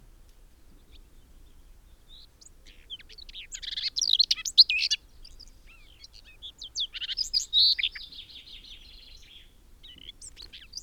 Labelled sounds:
Common Whitethroat (Curruca communis)
- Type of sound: song
- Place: Ryedale District (near West Lutton), North Yorkshire, England, United Kingdom
- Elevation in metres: 90
- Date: 2014-06-24 07:41